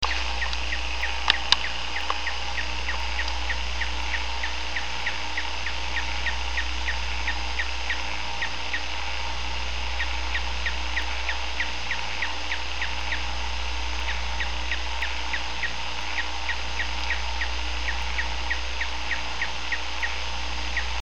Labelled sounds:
Southern White-fringed Antwren (Formicivora grisea)
- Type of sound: song
- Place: Praia do Gamela, Sirinhaém, Pernambuco, Brazil
- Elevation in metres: 0
- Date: 2006-10-15 6:05